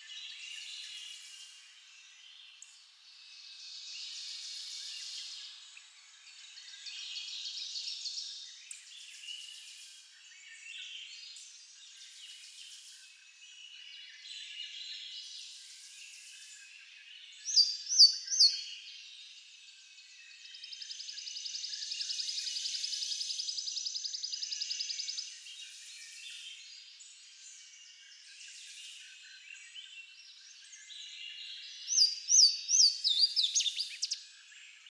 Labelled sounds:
Louisiana Waterthrush (Parkesia motacilla)
- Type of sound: song